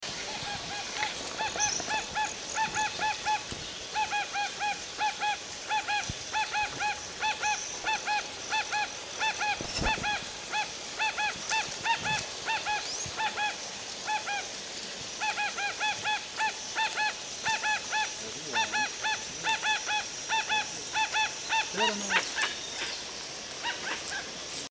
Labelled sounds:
Dusky-legged Guan (Penelope obscura)
- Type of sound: call, song
- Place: Santa Teresa, Espirito Santo, Brazil
- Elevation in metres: 650
- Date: 2013-02-02 15:30